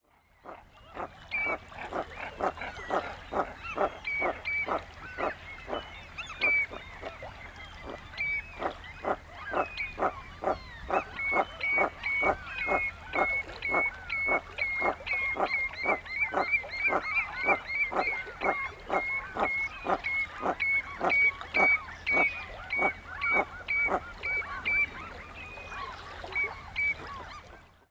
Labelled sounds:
Red-breasted Merganser (Mergus serrator)
- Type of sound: call
- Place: Lövöbådan, Västerbottens län, Sweden
- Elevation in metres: 0
- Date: 2020-05-08 07:00